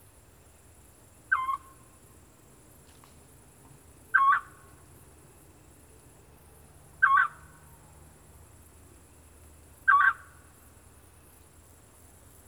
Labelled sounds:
Eurasian Scops Owl (Otus scops)